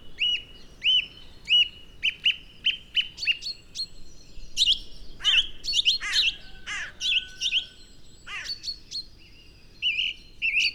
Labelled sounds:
Song Thrush (Turdus philomelos)
- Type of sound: song